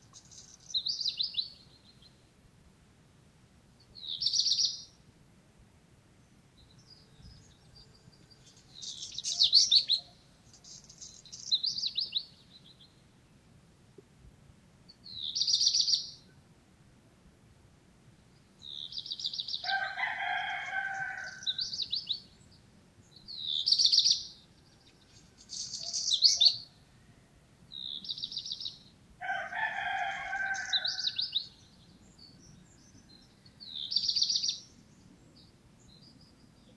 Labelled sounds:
Black Redstart (Phoenicurus ochruros)
- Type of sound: song